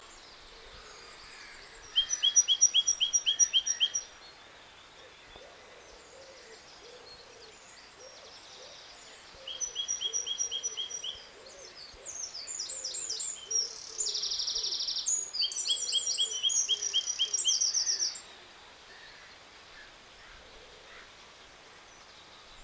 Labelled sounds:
Great Tit (Parus major)
- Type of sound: call, song
- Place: Holme Bird observatory, Kings Lynn, Norfolk United Kingdom., United Kingdom
- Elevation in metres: 0
- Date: 2020-05-21 10:00